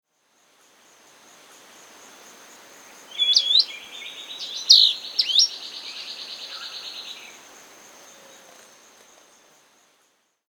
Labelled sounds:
Forest Elaenia (Myiopagis gaimardii)
- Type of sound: song
- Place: Ouanary aircraft and digue, French Guiana
- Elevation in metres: 2
- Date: 2010-03-11